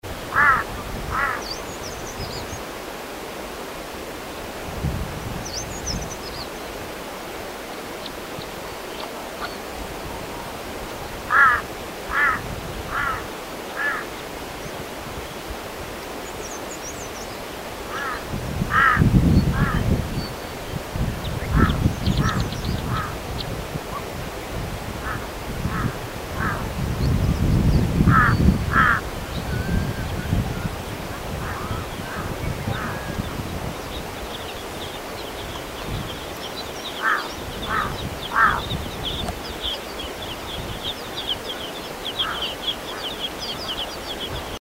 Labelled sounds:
Large-billed Crow (Corvus macrorhynchos)
- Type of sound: call
- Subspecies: intermedius
- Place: Rhododendron forest, Vinyak, Uttarakhand, India
- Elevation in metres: 2200
- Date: 2011-03-02